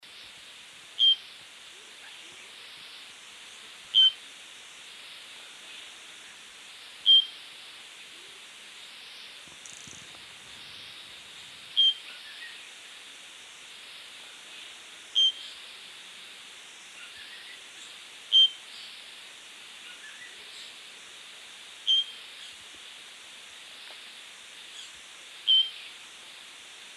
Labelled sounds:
Fiery-capped Manakin (Machaeropterus pyrocephalus)
- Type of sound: song
- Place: Rio Jamacá, Chapada dos Guimarães, Mato Grosso, Brazil
- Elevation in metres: 770
- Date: 1998-09-07 12:40
- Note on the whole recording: DCB 227-13